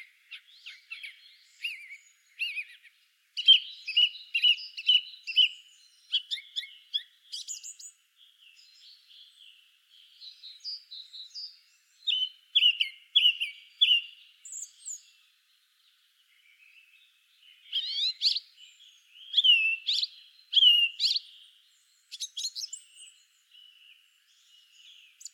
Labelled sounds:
Song Thrush (Turdus philomelos)
- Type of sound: song